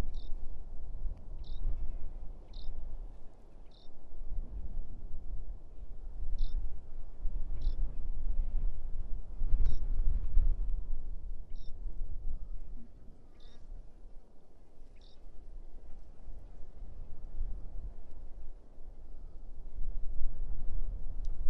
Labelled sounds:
Iberian Grey Shrike (Lanius meridionalis)